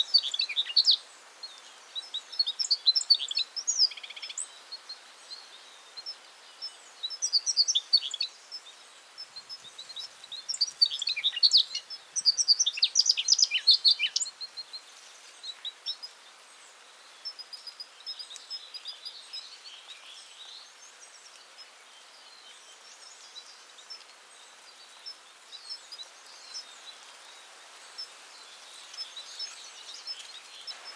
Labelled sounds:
Lawrence's Goldfinch (Spinus lawrencei)